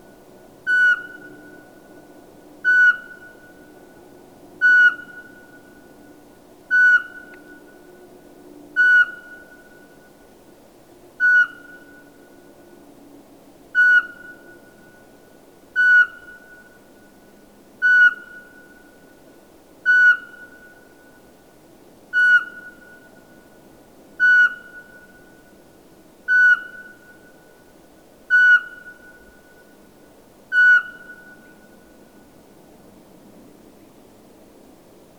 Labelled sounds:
Eurasian Pygmy Owl (Glaucidium passerinum)